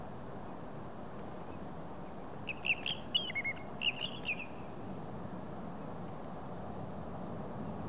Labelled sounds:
Common Redshank (Tringa totanus)
- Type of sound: alarm call
- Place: Ballyvoge, Cork, County Cork, Ireland
- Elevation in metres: 50
- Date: 2022-03-24 02:30